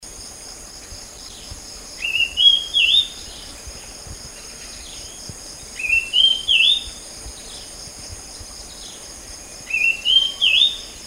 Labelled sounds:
White-chested Babbler (Pellorneum rostratum)
- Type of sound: song
- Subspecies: macropterum
- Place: Rainforest Discovery Center, Forest Trail, Sepilok, Sandakan, Sabah, Malaysia
- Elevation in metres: 50
- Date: 2009-08-06